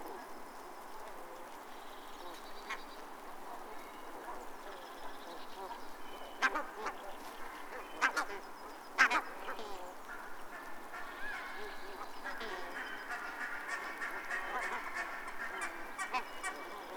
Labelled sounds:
Barnacle Goose (Branta leucopsis)
- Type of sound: Flock of Barnacle geese feeding in the park